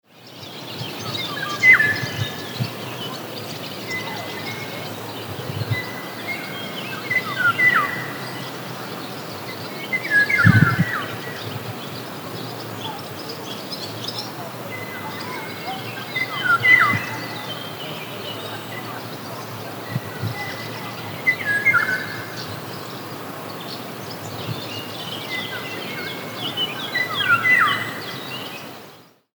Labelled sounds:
Eurasian Golden Oriole (Oriolus oriolus)
- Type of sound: song
- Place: Rijeka Crnojevića, Cetinje, Montenegro
- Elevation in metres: 10
- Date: 2016-04-30 13:00